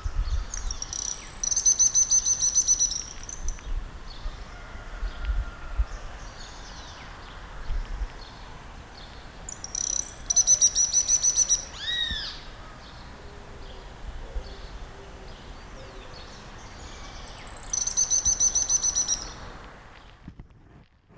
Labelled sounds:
Tufted Tit-Spinetail (Leptasthenura platensis)
- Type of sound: song